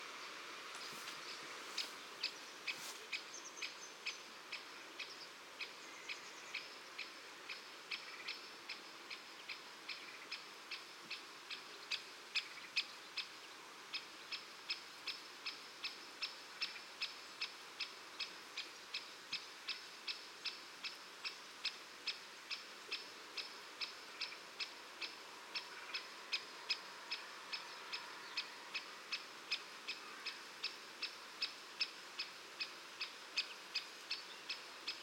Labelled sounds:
Great Spotted Woodpecker (Dendrocopos major)
- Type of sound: call
- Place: Théville, Manche, Normandie, France
- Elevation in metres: 70
- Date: 2020-11-08 16:30